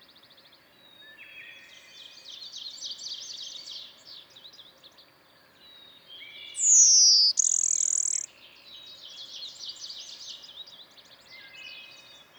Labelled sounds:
Blue-winged Warbler (Vermivora cyanoptera)
- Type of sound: song